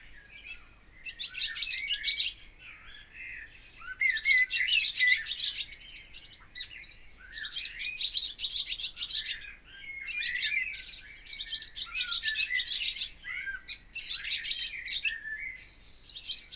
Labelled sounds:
Barn Swallow (Hirundo rustica)
- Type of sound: song
- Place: Ryedale District (near Helperthorpe), North Yorkshire, England, United Kingdom
- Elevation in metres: 80
- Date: 2017-06-05 03:50
- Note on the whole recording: Barn swallow song ... not filtered ... Olympus LS 14 integral mics ... background noise ... bird perched on guttering ... some 10m from nest ... time edited from longer recording